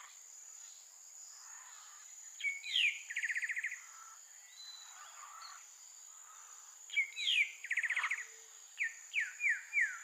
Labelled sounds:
Blue-grey Saltator (Saltator coerulescens)
- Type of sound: song